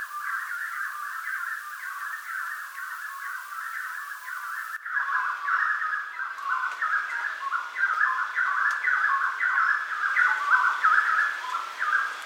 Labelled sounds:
Chestnut Wood Quail (Odontophorus hyperythrus)
- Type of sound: song